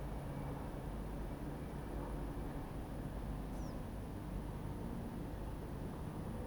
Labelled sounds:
Tree Pipit (Anthus trivialis)
- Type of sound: nocturnal flight call
- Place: Bodegraven, Bodegraven-Reeuwijk, Zuid-Holland, Netherlands
- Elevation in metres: 0
- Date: 2019-08-26 00:16
- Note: any suggestions?